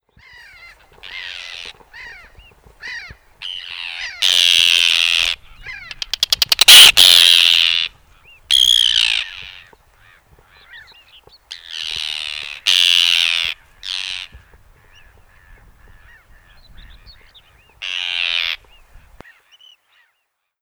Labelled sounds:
Arctic Tern (Sterna paradisaea)
- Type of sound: alarm call
- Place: Lågskär, Lemland, Finland
- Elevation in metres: 10
- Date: 2014-06-22 04:30
- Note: Aggressive individual close to the breeding area